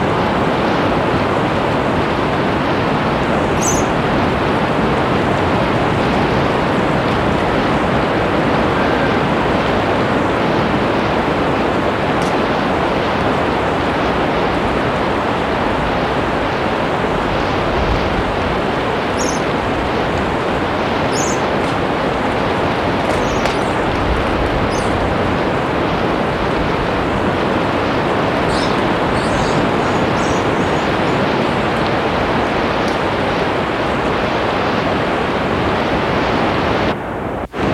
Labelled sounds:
Stephen's Lorikeet (Vini stepheni)
- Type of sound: song